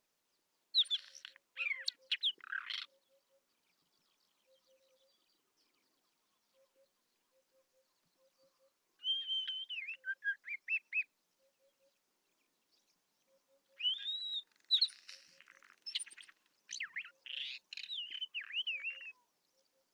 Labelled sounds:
Isabelline Wheatear (Oenanthe isabellina)
- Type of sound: song